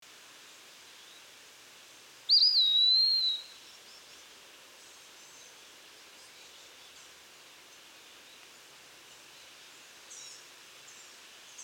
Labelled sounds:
Eastern Wood Pewee (Contopus virens)
- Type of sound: song
- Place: Richardson Nature Center, Hennepin, Minnesota, United States
- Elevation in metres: 260
- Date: 2013-06-02 06:08
- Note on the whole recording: Singing while sallying out for insects from perches about 10m up in deciduous woodland. Filtered low frequencies (<2kHz) for wind, airplane noise